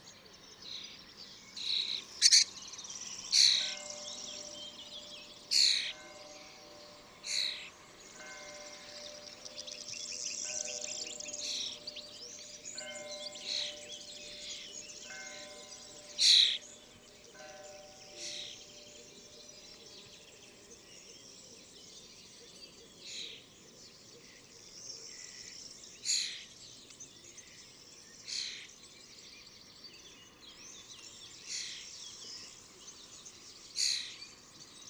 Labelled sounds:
Common Starling (Sturnus vulgaris)
- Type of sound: song
- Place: Arrondissement de Prades (near Arboussols), Pyrénées-Orientales, Occitanie, Marcevol, France
- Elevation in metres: 600
- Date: 2022-05-13 07:00